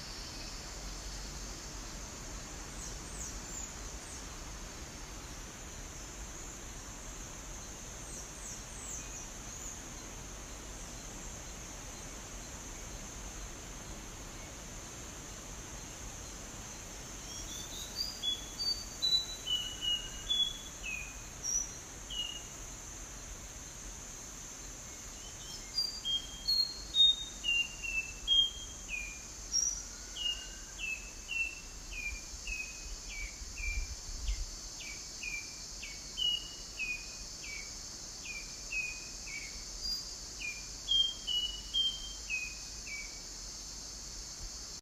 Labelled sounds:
Northern Nightingale-Wren (Microcerculus philomela)
- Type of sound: song